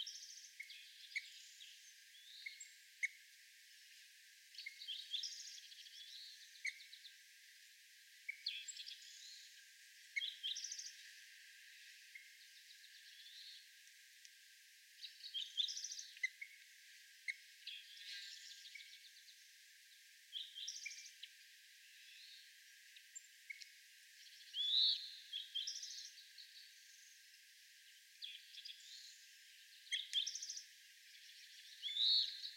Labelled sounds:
Ash-throated Flycatcher (Myiarchus cinerascens)